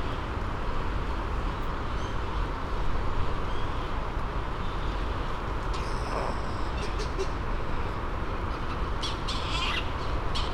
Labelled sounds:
Bonin Petrel (Pterodroma hypoleuca)